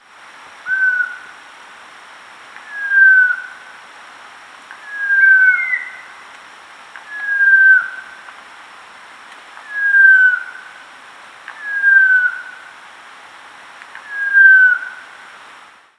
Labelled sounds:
White-winged Chough (Corcorax melanorhamphos)
- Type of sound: song
- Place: Wyperfeld National Park (near Yaapeet), Victoria, Australia
- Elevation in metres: 80
- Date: 2014-10-11 08:00